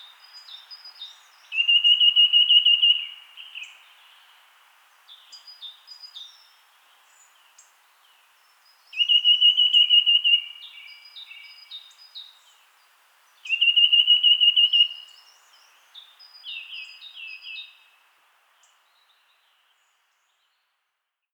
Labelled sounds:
Eurasian Nuthatch (Sitta europaea)